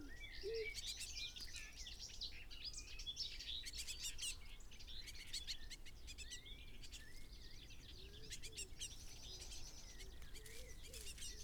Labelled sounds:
Great Tit (Parus major)